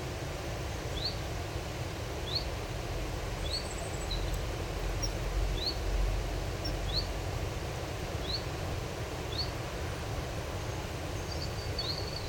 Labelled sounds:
Common Kingfisher (Alcedo atthis)